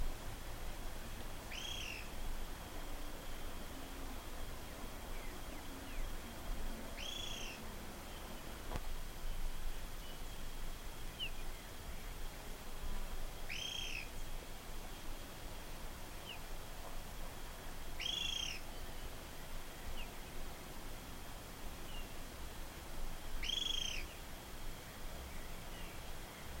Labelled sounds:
Pale-eyed Pygmy Tyrant (Atalotriccus pilaris)
- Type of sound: song
- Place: La Playa de Belen, ANUC Los Estoraques, Sector Piritama, Norte de Santander, Colombia
- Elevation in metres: 1650
- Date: 2005-06-27 5:51